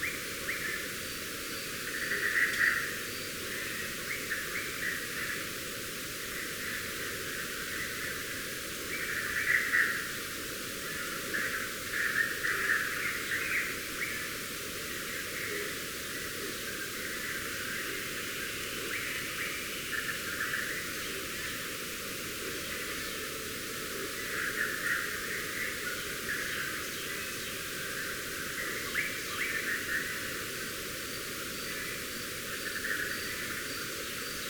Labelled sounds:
Little Greenbul (Eurillas virens)
- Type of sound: song